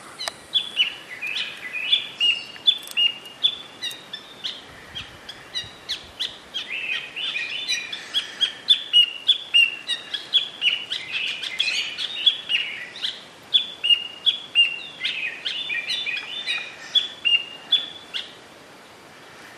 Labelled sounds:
Black Bulbul (Hypsipetes leucocephalus)
- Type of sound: song
- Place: Chisapani, Churia Hill, Bardia NP, Nepal
- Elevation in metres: 1000
- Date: 2015-05-15 08:30
- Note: cleaned